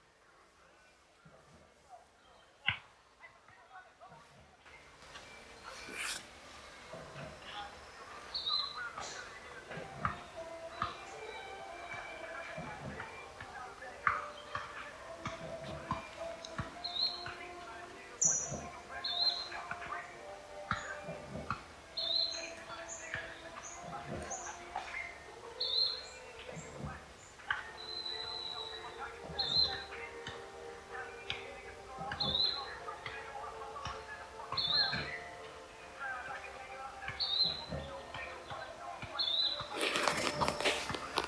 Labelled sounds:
Yellow-bellied Flycatcher (Empidonax flaviventris)
- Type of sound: call